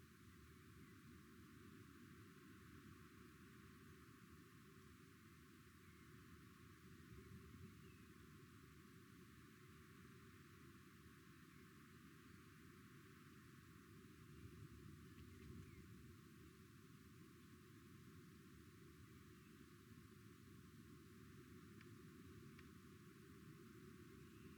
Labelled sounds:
Common Blackbird (Turdus merula)
- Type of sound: dawn song